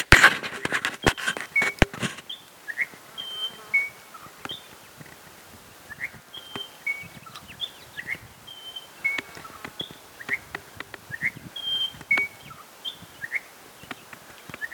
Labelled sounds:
Black-throated Whipbird (Psophodes nigrogularis)
- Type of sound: song
- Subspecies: oberon
- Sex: female, male
- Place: Mt. Trio Rd., Stirling Range National Park, Shire of Gnowangerup, Western Australia, Australia
- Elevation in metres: 360
- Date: 2016-10-16 11:00
- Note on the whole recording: Recording not modified. Apparent male and female duetting